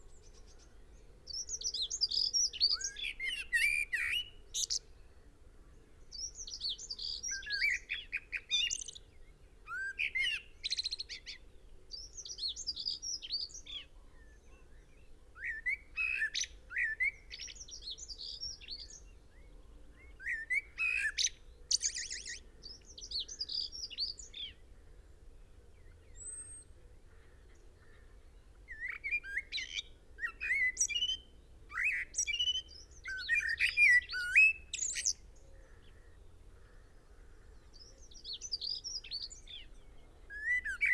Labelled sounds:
Common Blackbird (Turdus merula)
- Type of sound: call, song
- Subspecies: merula
- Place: Ryedale District, (near Helperthorpe), North Yorkshire, England, United Kingdom
- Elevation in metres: 90
- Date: 2020-04-11 06:43